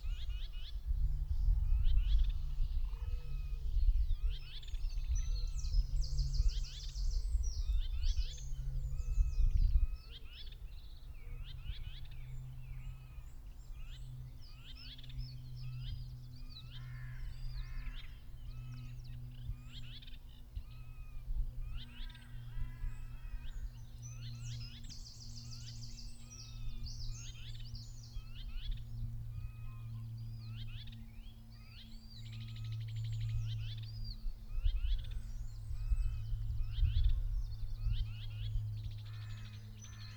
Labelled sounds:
Common Whitethroat (Curruca communis)